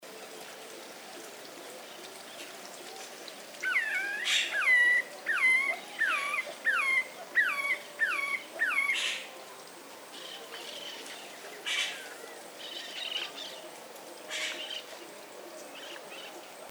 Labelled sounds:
Black-crested Antshrike (Sakesphorus canadensis)
- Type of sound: call
- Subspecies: loretoyacuensis
- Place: Padrecocha, Rio Nanay, Loreto, Peru
- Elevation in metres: 80
- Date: 2015-12-20 16:30
- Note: Whiny calls in response to playback from probably a female in flooded blackwater short-stature vegetation with no canopy